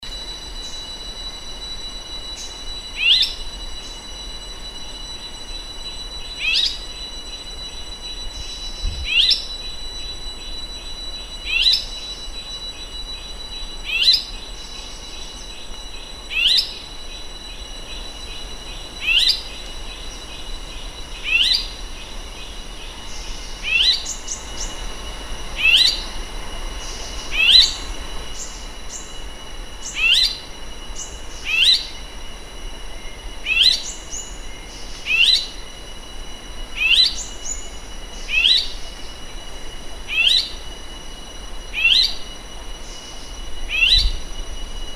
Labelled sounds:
Olive Bulbul (Iole viridescens)
- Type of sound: call
- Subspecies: cinnamomeoventris
- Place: Ton Nga Chang Wildlife Sanctuary, Tambon Thung Tam Sao, Amphoe Hat Yai, Chang Wat Songkhla, Thailand
- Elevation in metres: 100
- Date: 2013-02-13 16:00